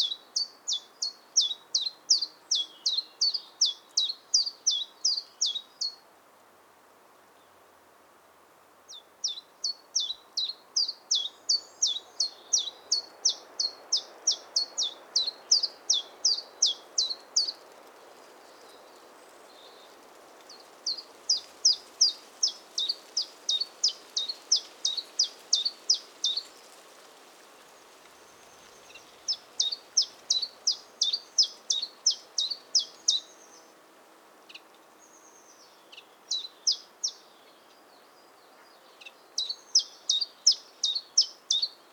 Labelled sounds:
Common Chiffchaff (Phylloscopus collybita)
- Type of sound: song